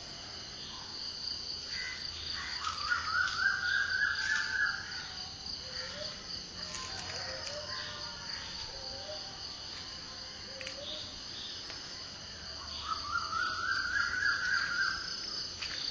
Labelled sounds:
Brown Hawk-Owl (Ninox scutulata)
- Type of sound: call